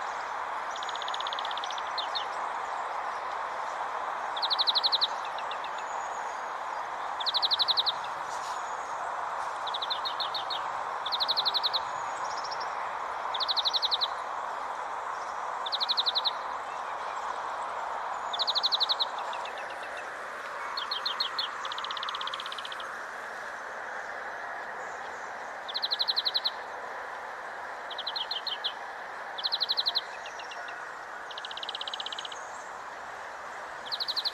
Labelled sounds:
European Greenfinch (Chloris chloris)
- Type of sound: song